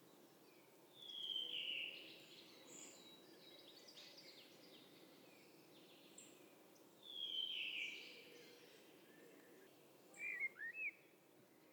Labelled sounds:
Common Blackbird (Turdus merula)
- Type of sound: song